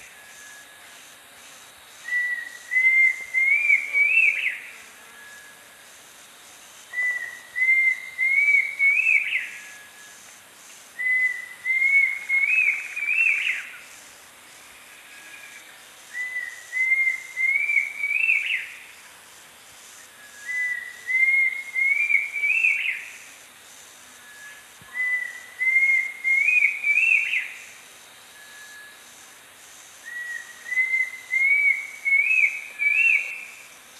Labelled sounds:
Cinnamon Attila (Attila cinnamomeus)